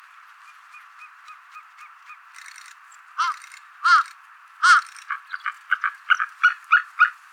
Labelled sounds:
Steller's Sea Eagle (Haliaeetus pelagicus)
- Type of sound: call
- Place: Rausu-chō, Menashi-gun, Hokkaidō, Japan
- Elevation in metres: 0
- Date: 2020-02-16 07:00